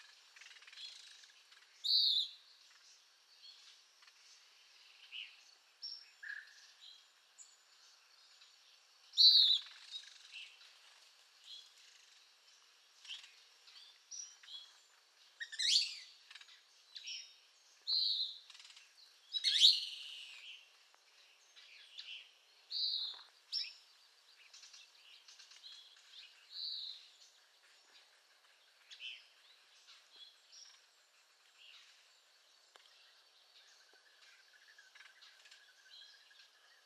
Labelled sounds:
Thick-billed Kingbird (Tyrannus crassirostris)
- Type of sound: call